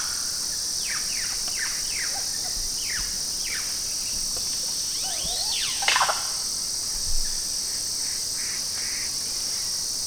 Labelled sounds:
Casqued Oropendola (Cacicus oseryi)
- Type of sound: song